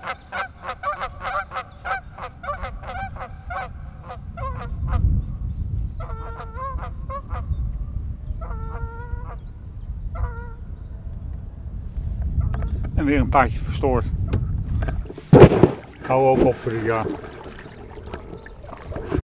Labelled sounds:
Canada Goose (Branta canadensis)
- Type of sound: call